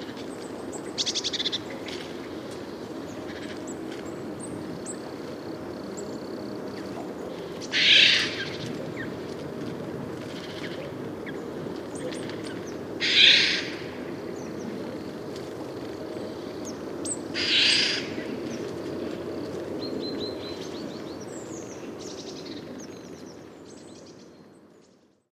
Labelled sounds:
Eurasian Golden Oriole (Oriolus oriolus)
- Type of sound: call